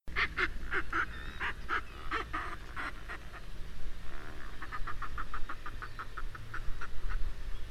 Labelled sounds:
Northern Fulmar (Fulmarus glacialis)
- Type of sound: call
- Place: Great Britain (near Dunnet), Highland Council, Scotland, United Kingdom
- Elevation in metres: 90
- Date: 2009-07-27 09:21